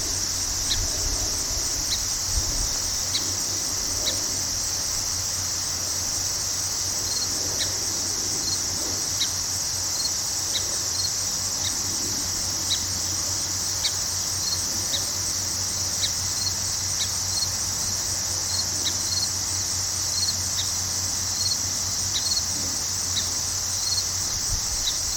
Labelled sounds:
Song Sparrow (Melospiza melodia)
- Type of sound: call